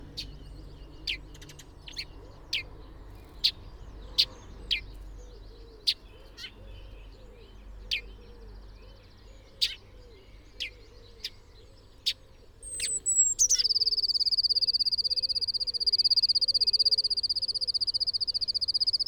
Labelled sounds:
Eurasian Blue Tit (Cyanistes caeruleus)
- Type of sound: call
- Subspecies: obscurus
- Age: adult
- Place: Ryedale District, (near Helperthorpe), North Yorkshire, England, United Kingdom
- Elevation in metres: 80
- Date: 2020-04-15 06:52
- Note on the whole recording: Blue tit song ... dpa 4060s in parabolic to MIxPre3 ... not filtered ... background noise ... the little tinker turns up after 13 seconds and then holds a trill for sometime